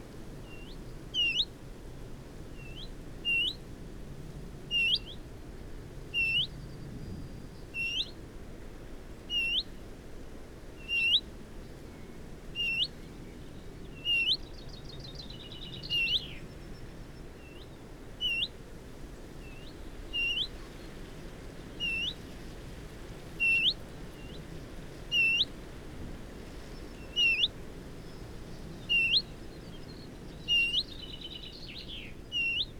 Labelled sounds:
Willow Warbler (Phylloscopus trochilus)
- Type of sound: call